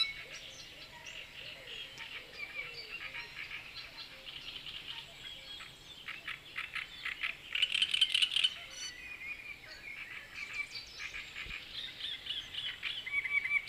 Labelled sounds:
Great Reed Warbler (Acrocephalus arundinaceus)
- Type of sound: song